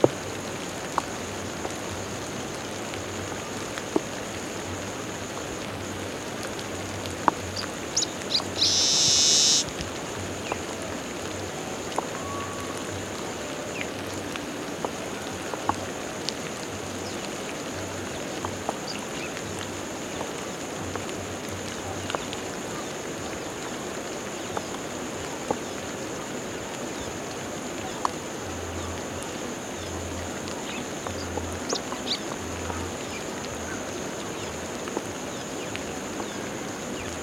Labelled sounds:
Red-breasted Blackbird (Leistes militaris)
- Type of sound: song